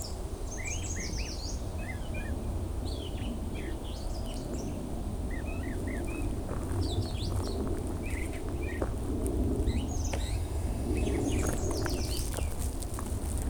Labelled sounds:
Brown Thrasher (Toxostoma rufum)
- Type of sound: song
- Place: Lacs Fauvel (near Blainville), Laurentides, Quebec, Canada
- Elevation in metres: 70
- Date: 2023-06-19 08:00
- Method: in the hand